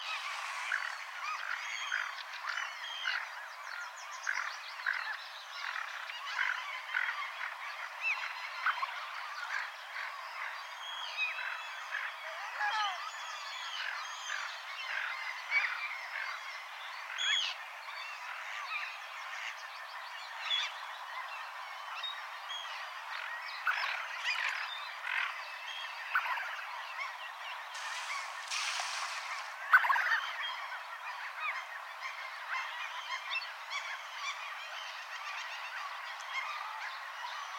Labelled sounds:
Tufted Duck (Aythya fuligula)
- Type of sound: call
- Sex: female, male
- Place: Lake Prestvannet, Tromsø, Troms, Norway
- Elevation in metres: 100
- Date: 2016-05-22 09:00
- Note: Zoom H5, Telinga stereo parabolic on tripod